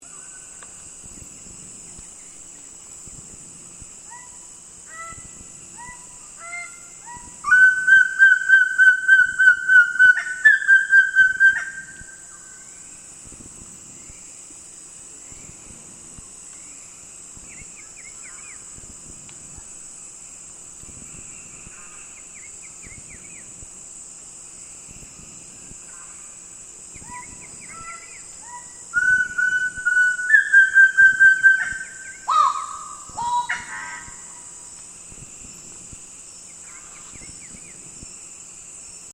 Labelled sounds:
Greater Bird-of-paradise (Paradisaea apoda)
- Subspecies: novaeguineae
- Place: Mile 38, Freeport, Mimika, Papua, Indonesia
- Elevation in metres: 100
- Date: 2000-08-06 17:00